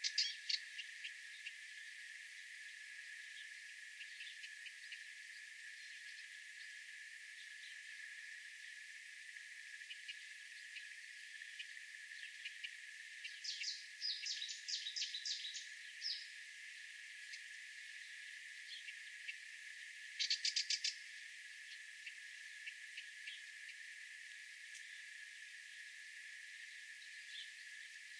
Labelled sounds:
Sardinian Warbler (Curruca melanocephala)
- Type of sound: call